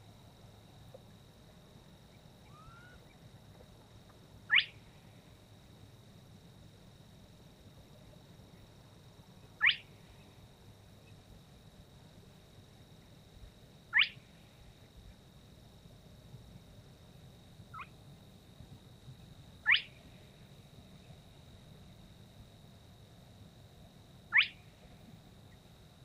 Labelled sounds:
Spotted Crake (Porzana porzana)
- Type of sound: song